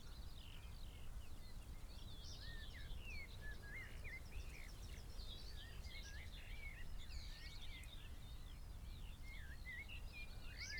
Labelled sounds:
Common Whitethroat (Curruca communis)
- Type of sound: song